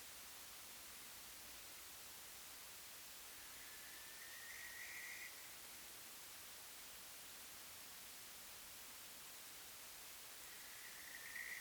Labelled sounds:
Western Barn Owl (Tyto alba)
- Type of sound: nocturnal flight call